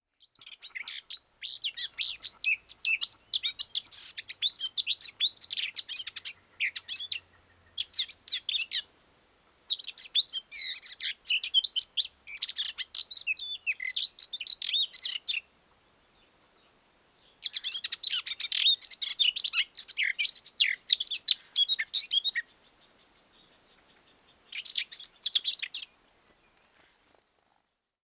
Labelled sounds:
Eurasian Blackcap (Sylvia atricapilla)
- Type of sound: song
- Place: Pampelonne, Tarn, Occitanie, France
- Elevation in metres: 420
- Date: 2018-04-01 10:30